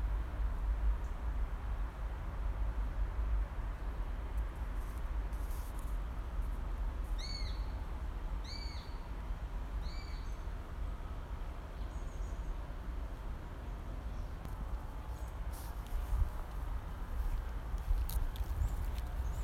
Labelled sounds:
Eurasian Sparrowhawk (Accipiter nisus)
- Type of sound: call